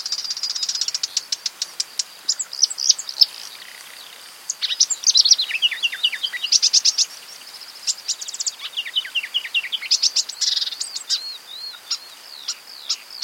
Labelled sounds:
Marsh Warbler (Acrocephalus palustris)
- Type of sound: song